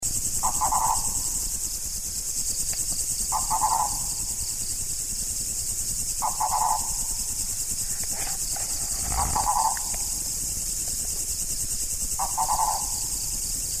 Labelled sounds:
Togian Boobook (Ninox burhani)
- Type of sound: song
- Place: Pulau Batudaka, Togian Islands, nr Unauna, Indonesia
- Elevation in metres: 90
- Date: 2011-06-22 21:00